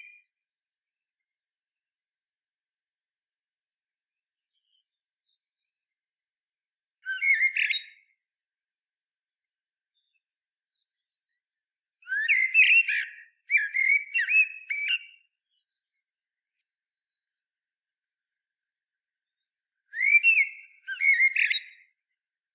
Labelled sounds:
Common Blackbird (Turdus merula)
- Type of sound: song